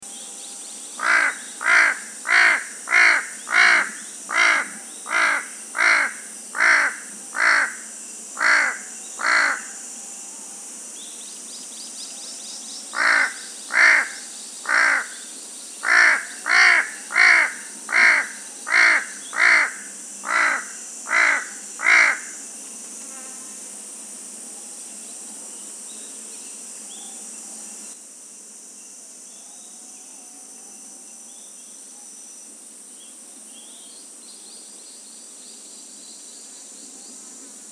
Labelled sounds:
Large-billed Crow (Corvus macrorhynchos)
- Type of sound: call
- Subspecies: connectens
- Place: Ishigaki, Okinawa Prefecture, Japan
- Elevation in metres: 90
- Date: 2013-06-12 15:35
- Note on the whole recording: The Large-billed Crows on Ishigaki are supposedly different to others treated within subsp connectens, though the differences, if any, appear to be minor (or at least not obvious)